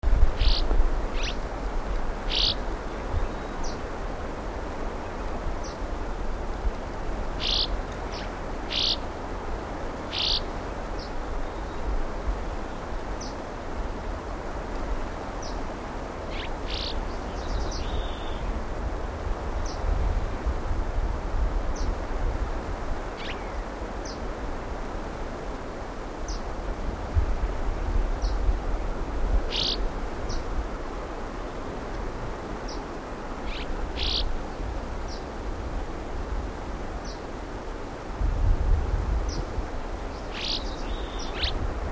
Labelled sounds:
Southern Rough-winged Swallow (Stelgidopteryx ruficollis)
- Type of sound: flight call
- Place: Calilegua NP, Jujuy, Argentina
- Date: 1997-02-10